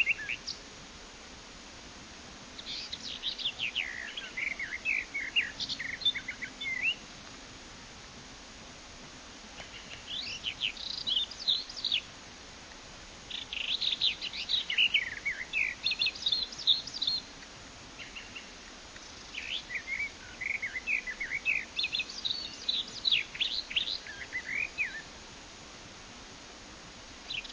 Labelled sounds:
Garden Warbler (Sylvia borin)
- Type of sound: song